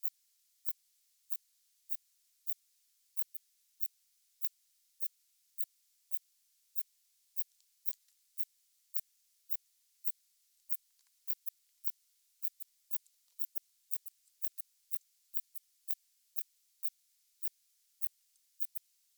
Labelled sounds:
Sickle-bearing Bush-cricket (Phaneroptera falcata)